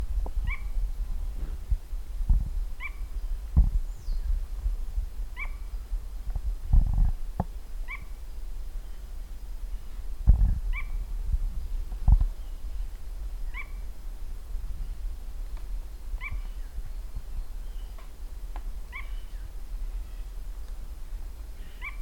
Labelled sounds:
Rufous-vented Tapaculo (Scytalopus femoralis)
- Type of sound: call
- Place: Canaan - Ratachal 1, Peru
- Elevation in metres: 2100
- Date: 2022-07-10 08:30